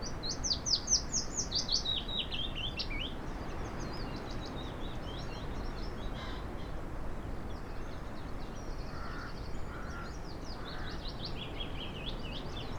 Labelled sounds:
Willow Warbler (Phylloscopus trochilus)
- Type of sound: song